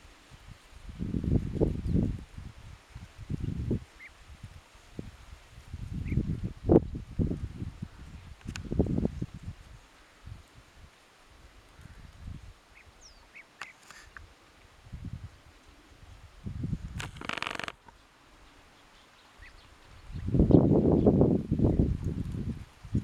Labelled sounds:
European Bee-eater (Merops apiaster)
- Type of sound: flight call